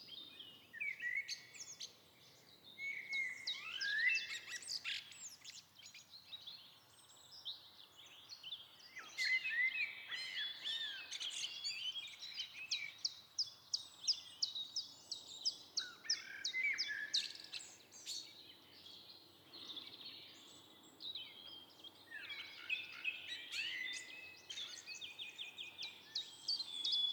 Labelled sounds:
Common Blackbird (Turdus merula)
- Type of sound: song